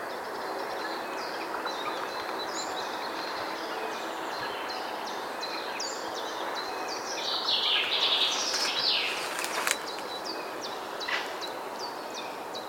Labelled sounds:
Eurasian Jay (Garrulus glandarius)